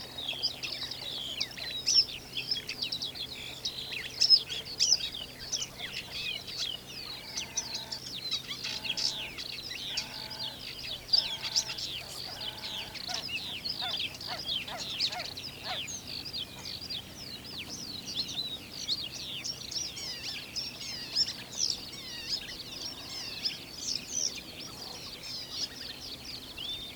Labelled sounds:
Paddyfield Warbler (Acrocephalus agricola)
- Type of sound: song